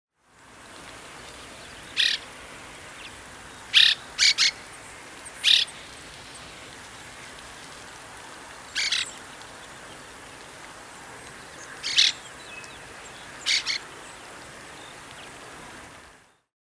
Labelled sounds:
American Cliff Swallow (Petrochelidon pyrrhonota)
- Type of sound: flight call
- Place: Tijuana Slough National Wildlife Refuge visitor center, Imperial Beach, San Diego County, California, United States
- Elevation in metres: 0
- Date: 2019-06-13 09:45
- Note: two in flight